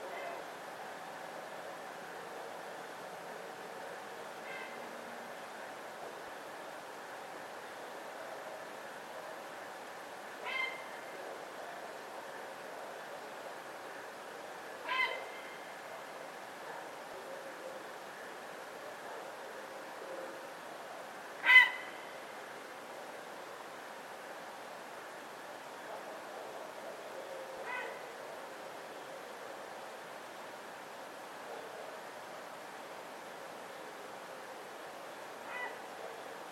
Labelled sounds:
Grey Heron (Ardea cinerea)
- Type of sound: flight call
- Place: Grahamstown, Western District, Eastern Cape, South Africa
- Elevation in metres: 600
- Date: 2018-09-17 21:00
- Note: A Grey Heron heard flying past at night about 3 hours after sunset in early spring